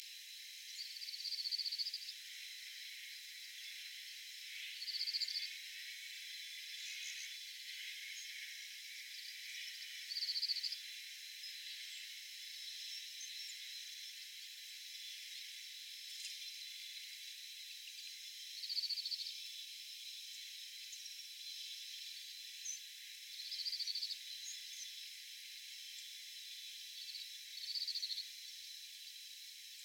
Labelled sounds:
Cirl Bunting (Emberiza cirlus)
- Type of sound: song
- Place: Cortijo Salinas, Montecorte, Málaga, Andalucía, Spain
- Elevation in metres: 460
- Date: 2016-10-05 06:30